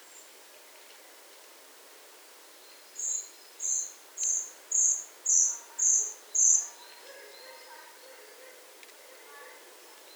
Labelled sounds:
Eurasian Treecreeper (Certhia familiaris)